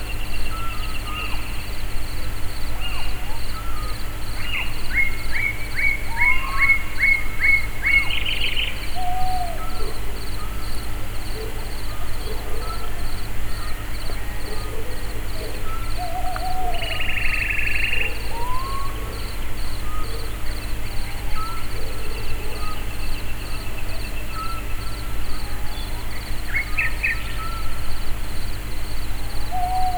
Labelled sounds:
Eurasian Scops Owl (Otus scops)